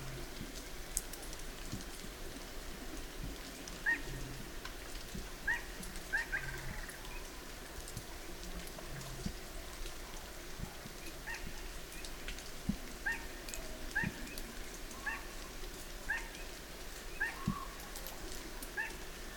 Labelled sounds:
Little Crake (Zapornia parva)
- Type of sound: song